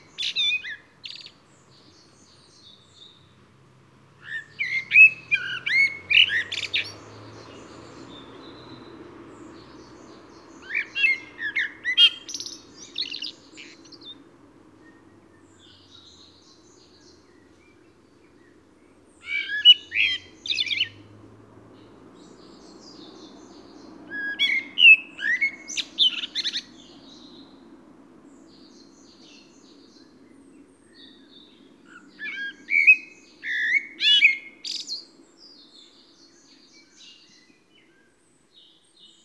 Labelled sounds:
Common Blackbird (Turdus merula)
- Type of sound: song